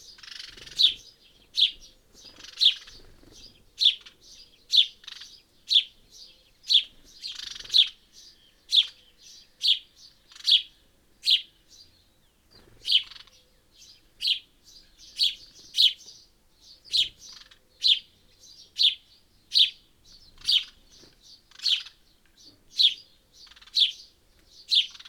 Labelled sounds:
Eurasian Tree Sparrow (Passer montanus)
- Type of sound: call